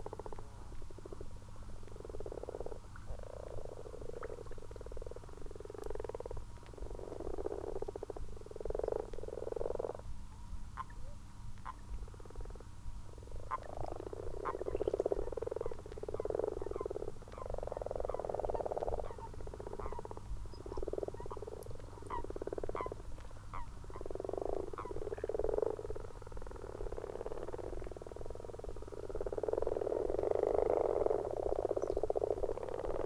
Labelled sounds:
Common Frog (Rana temporaria)
- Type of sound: advertisement call